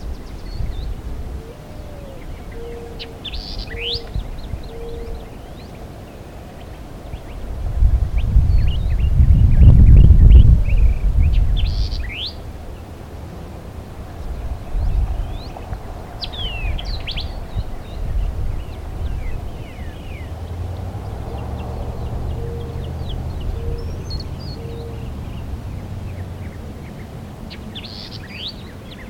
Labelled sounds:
White-eyed Vireo (Vireo griseus)
- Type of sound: song